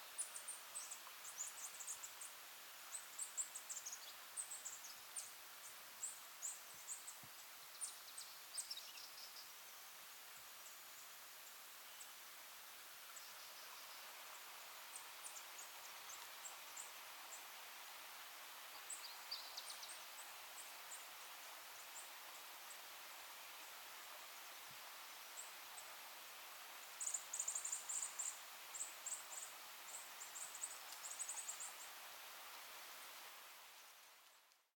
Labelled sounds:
Eurasian Nuthatch (Sitta europaea)